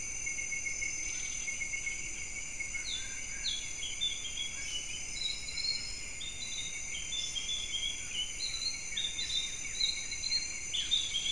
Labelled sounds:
Forest Robin (Stiphrornis erythrothorax)
- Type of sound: song
- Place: Lompole, Bandundu, Mai-Ndombe, Congo (Democratic Republic)
- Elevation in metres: 360
- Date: 2023-02-16